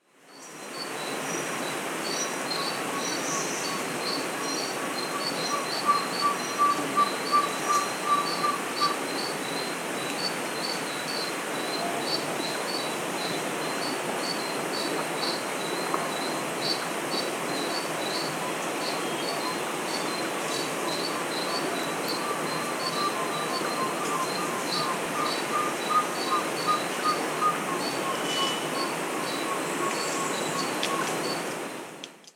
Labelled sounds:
Chestnut-bellied Partridge (Arborophila javanica)
- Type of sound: song
- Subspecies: javanica
- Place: Gunung Halimun NP, West Java, Indonesia
- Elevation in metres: 1300
- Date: 2015-02-19 07:00
- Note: Distant song. Noise Reduction applied